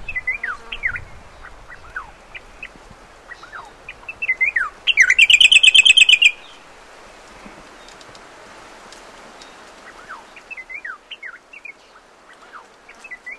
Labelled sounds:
White-browed Robin-Chat (Cossypha heuglini)
- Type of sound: song